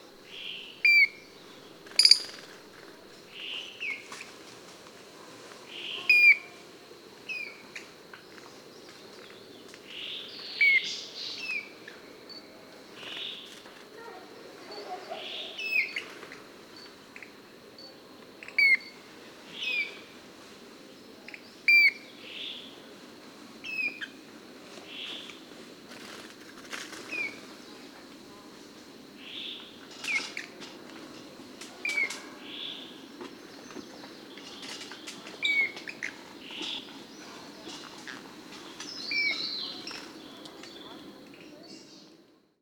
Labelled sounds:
Silver-breasted Broadbill (Serilophus lunatus)
- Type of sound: call
- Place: Phong Nha-Ke Bang National Park, Bo Trach District, Quang Binh province, Vietnam
- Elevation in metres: 260
- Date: 2013-01-13 10:15